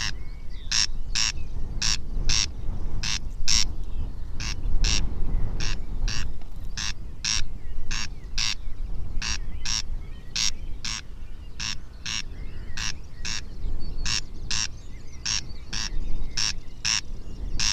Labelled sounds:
Corn Crake (Crex crex)
- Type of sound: song